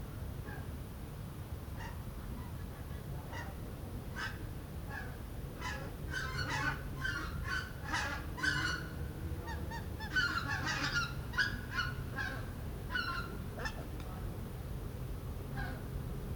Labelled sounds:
Greater White-fronted Goose (Anser albifrons)
- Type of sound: call
- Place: Arnhem, Arnhem, Gelderland, Netherlands
- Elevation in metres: 10
- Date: 2015-09-30 23:30
- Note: Loud and Clear. Small flock flying straight over my house